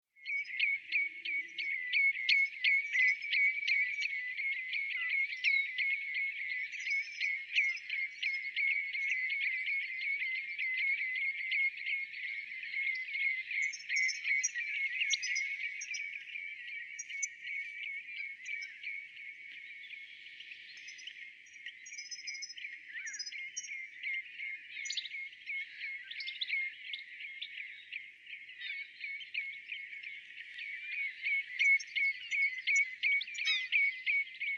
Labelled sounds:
Common Redshank (Tringa totanus)
- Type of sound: song
- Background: Rietgors)
- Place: Saeftinghe, Zeeland, Netherlands
- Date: 2007-04-28 08:30
- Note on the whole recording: Flying over breeding area